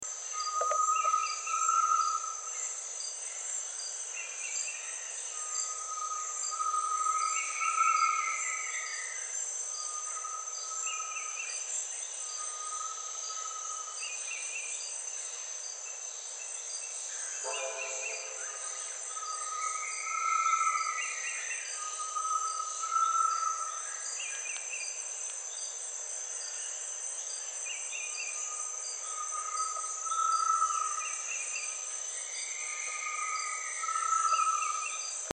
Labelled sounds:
Great Tinamou (Tinamus major)
- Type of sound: song
- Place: Pipeline road, Colon, Panama
- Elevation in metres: 50
- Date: 2011-06-29